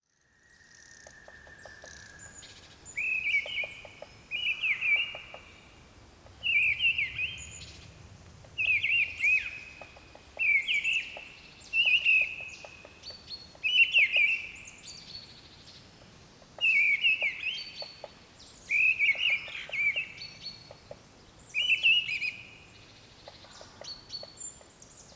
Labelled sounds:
Mistle Thrush (Turdus viscivorus)
- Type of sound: song
- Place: Naturpark Stromberg-Heuchelberg, Baden-Württemberg, Germany
- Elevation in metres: 380
- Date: 2017-02-18 11:35
- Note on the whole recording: Perched on tall tree. Deciduous forest